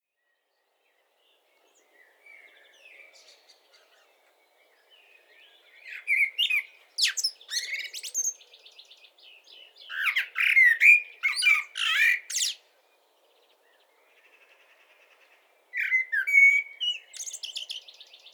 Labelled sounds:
Common Blackbird (Turdus merula)
- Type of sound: call, song
- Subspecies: merula
- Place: Hochdorf / Enz, Baden-Württemberg, Germany
- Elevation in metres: 360
- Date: 2022-03-20 06:56